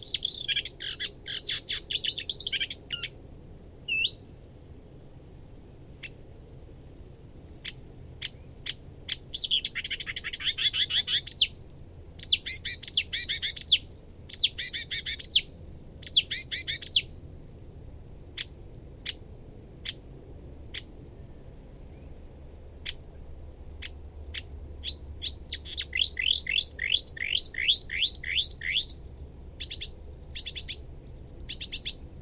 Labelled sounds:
Marsh Warbler (Acrocephalus palustris)
- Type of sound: song